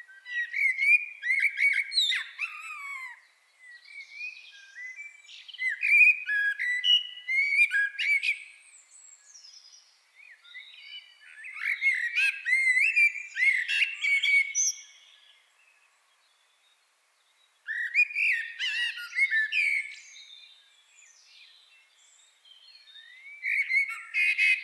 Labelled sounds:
Common Blackbird (Turdus merula)
- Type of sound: song